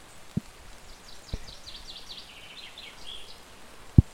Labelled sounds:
Common Chaffinch (Fringilla coelebs)
- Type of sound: song
- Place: Val d'Aran, Lleida, Catalunya, Spain
- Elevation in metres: 1200
- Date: 2020-07-12 15:00